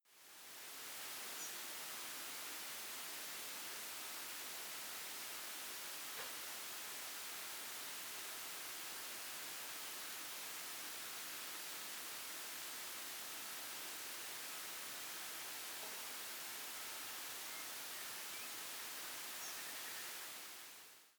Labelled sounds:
Spotted Flycatcher (Muscicapa striata)
- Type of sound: Nocturnal flight call, flight call
- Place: Tarnos, Landes, Nouvelle-Aquitaine, France
- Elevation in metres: 40
- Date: 2019-05-01 05:13